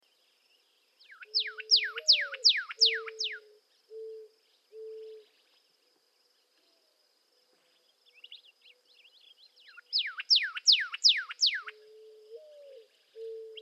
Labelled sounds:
Pyrrhuloxia (Cardinalis sinuatus)
- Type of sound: song
- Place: Gillespie Wash, Graham County, Arizona, United States
- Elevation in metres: 1300
- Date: 2020-08-03 05:09